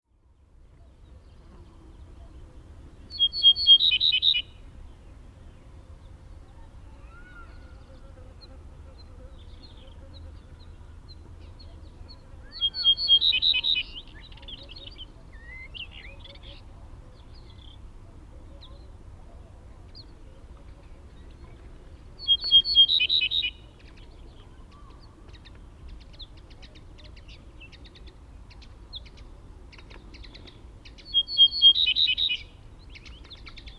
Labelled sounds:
Grey-necked Bunting (Emberiza buchanani)
- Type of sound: song
- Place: Doğubeyazıt, Ağrı Province, Turkey
- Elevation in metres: 1600
- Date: 2007-05-27 06:00